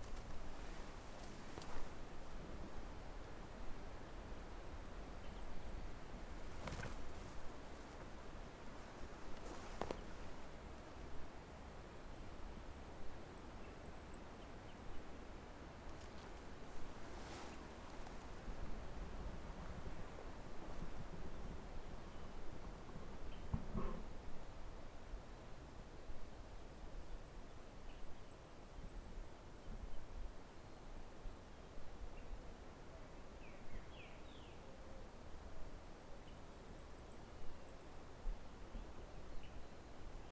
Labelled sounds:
Gilded Sapphire (Hylocharis chrysura)
- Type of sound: song